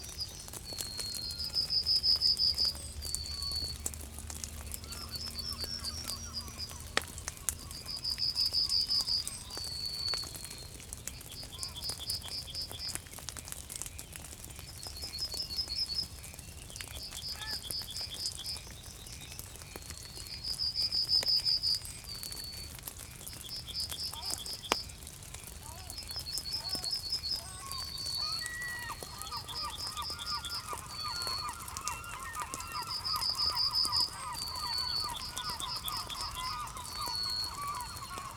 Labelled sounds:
Vega Gull (Larus vegae)
- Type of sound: flight call, nocturnal flight call, song
- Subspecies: mongolicus
- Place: Kabansky District, Buryatiya Republits, Russian Federation
- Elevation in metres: 460
- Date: 2019-06-22 04:00